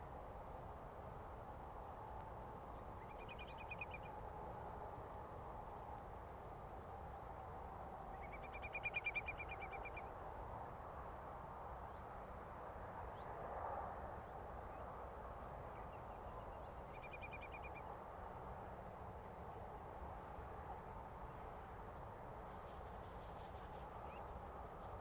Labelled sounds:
Eurasian Whimbrel (Numenius phaeopus)
- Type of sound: flight call